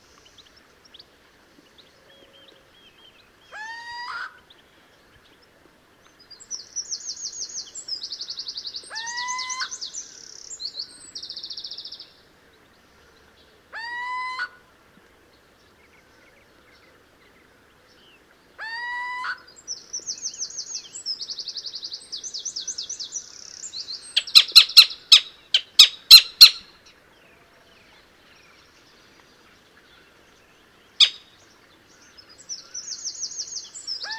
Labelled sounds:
Little Owl (Athene noctua)